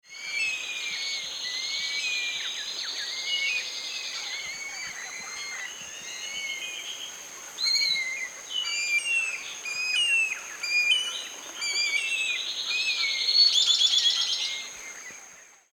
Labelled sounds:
Slate-colored Hawk (Buteogallus schistaceus)
- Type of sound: begging call
- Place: Ouanary aircraft and digue, French Guiana
- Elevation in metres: 2
- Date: 2010-03-11
- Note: this is the first recording for this species in French Guiana. 3 birds together, probably adult and begging juveniles